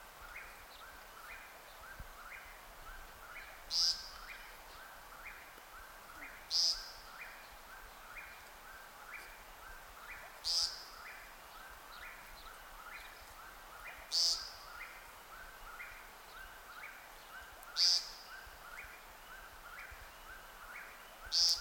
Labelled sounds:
American Woodcock (Scolopax minor)